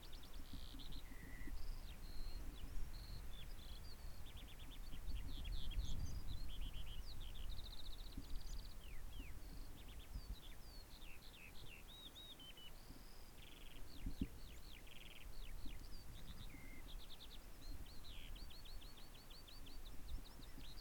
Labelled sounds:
Eurasian Skylark (Alauda arvensis)
- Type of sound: song